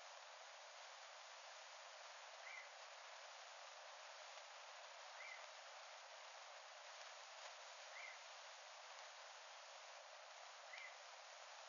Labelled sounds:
Hooded Tinamou (Nothocercus nigrocapillus)
- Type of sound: song